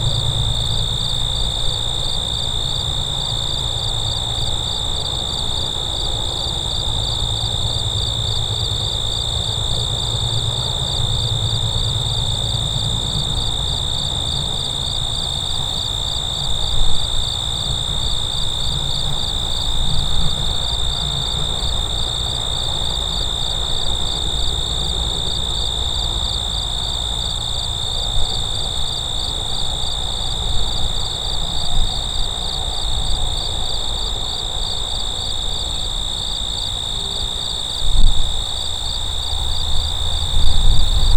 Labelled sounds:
Black-horned tree cricket (Oecanthus nigricornis)
- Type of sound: calling song
- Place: Croton Point Park, Croton-on-Hudson, Westchester County, New York, United States
- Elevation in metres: 30
- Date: 2023-09-22 15:30